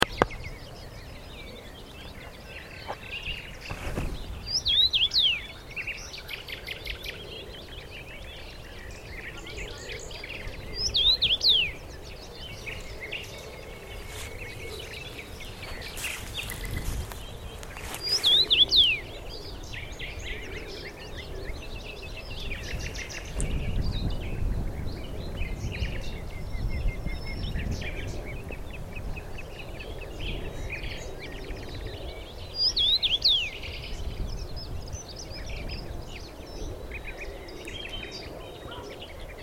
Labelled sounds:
Common Rosefinch (Carpodacus erythrinus)
- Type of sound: song
- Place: IJmuiden, Velsen, Noord-Holland, Netherlands
- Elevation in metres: 10
- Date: 2011-05-25 08:00